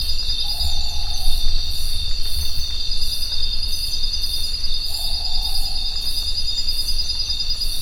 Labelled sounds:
Large Frogmouth (Batrachostomus auritus)
- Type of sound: song
- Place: Sumay, Tebo Regency, Jambi, Indonesia
- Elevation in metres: 110
- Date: 2015-06-26 05:21